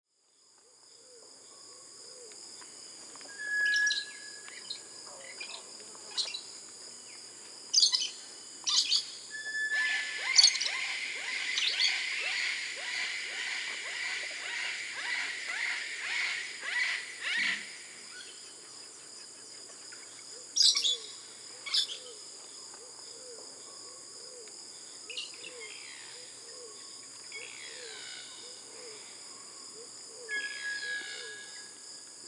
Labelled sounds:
Eclectus Parrot (Eclectus roratus)
- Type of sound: call
- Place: Waigeo, Raja Ampat Islands, West Papua, Indonesia
- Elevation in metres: 750
- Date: 2014-12-26 17:53